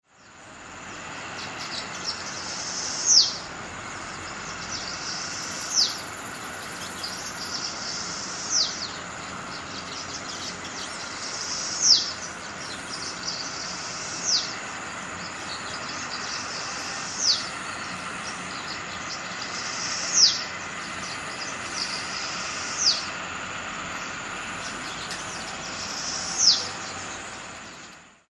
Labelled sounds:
Blue-and-white Swallow (Pygochelidon cyanoleuca)
- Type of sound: song
- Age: juvenile
- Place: Tundayme (ECSA camp), Zamora Chinchipe, Ecuador
- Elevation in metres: 850
- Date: 2018-11-28 14:30